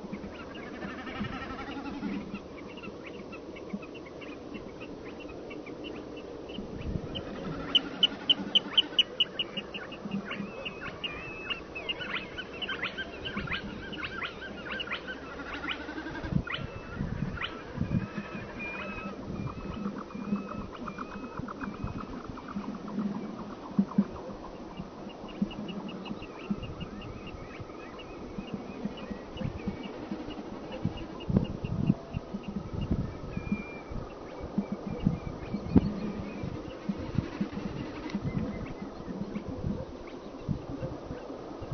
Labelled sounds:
Jack Snipe (Lymnocryptes minimus)
- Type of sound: song